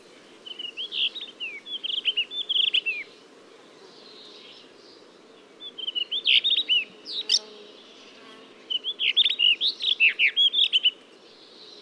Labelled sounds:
Blue Rock Thrush (Monticola solitarius)
- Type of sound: song
- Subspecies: pandoo
- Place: Blagadarnoe, Kazakhstan
- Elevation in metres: 1078
- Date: 2011-05-23 15:45